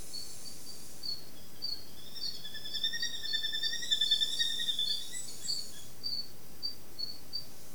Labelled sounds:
Bat Falcon (Falco rufigularis)
- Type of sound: flight call, song
- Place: Sinop, Mato Grosso, Estrada Clotilde, Brazil
- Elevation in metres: 380
- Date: 2022-09-20 17:53